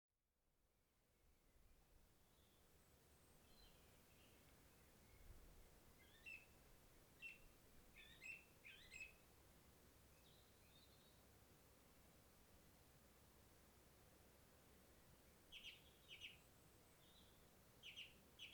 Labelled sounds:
Song Thrush (Turdus philomelos)
- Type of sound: dawn song, imitation, song, mimicry/imitation
- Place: Rùm, Highland Council, Scotland, United Kingdom
- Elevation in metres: 10
- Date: 2022-03-21 05:38